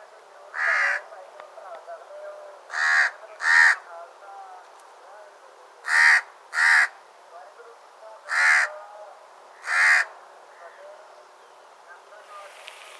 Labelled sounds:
House Crow (Corvus splendens)
- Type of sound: call